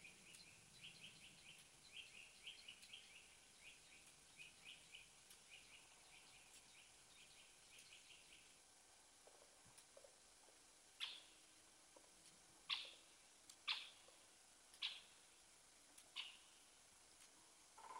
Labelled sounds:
Great Spotted Woodpecker (Dendrocopos major)